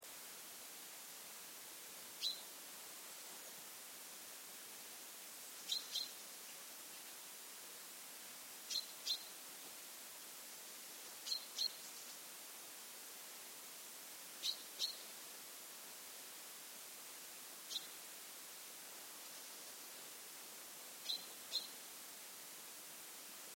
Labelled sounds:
Common Chaffinch (Fringilla coelebs)
- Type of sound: call
- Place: Banck's polder, Schiermonnikoog, Netherlands
- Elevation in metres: 0
- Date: 2010-09-22